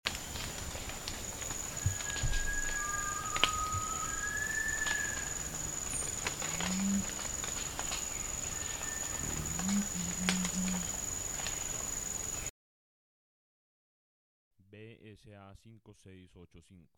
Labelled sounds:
Long-billed Woodcreeper (Nasica longirostris)
- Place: PNN Chiribiquete, cunaré- Amú, Colombia
- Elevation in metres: 350
- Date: 2001-01-02